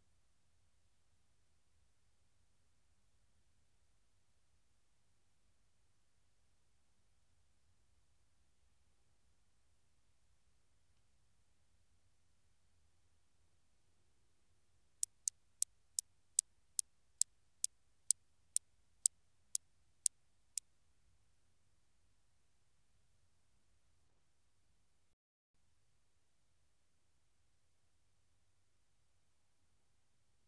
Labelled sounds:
Large Marsh Grasshopper (Stethophyma grossum)